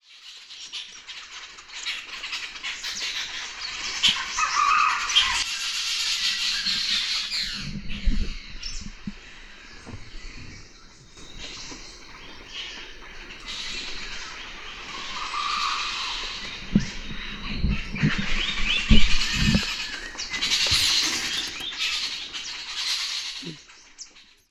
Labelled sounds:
Red Junglefowl (Gallus gallus)
- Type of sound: call
- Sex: male
- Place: Nagpur (near Totaladoh), Nagpur Division, Maharashtra, India
- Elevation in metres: 500
- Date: 2022-12-03 07:30